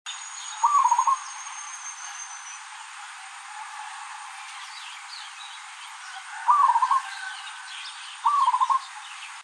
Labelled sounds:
Zebra Dove (Geopelia striata)
- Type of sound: song
- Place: Lampang, Mueang Lampang District, Lampang, Thailand
- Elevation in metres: 240
- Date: 2017-08-06 06:30